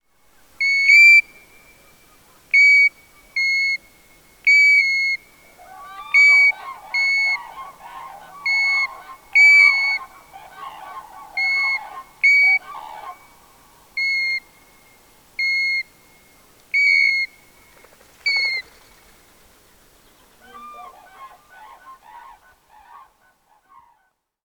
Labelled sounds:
European Golden Plover (Pluvialis apricaria)
- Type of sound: alarm call, wingbeats
- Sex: female, male
- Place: Iso Tolkansuo, Utajärvi, Pohjois-Pohjanmaa, Finland
- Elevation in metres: 130
- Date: 2021-07-14 04:10
- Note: A pair of Golden Plovers alarming